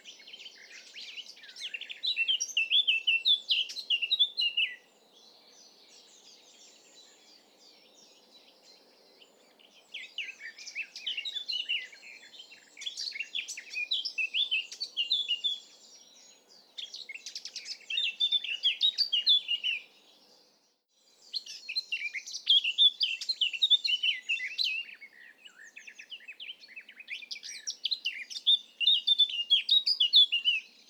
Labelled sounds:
Eurasian Blackcap (Sylvia atricapilla)
- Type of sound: song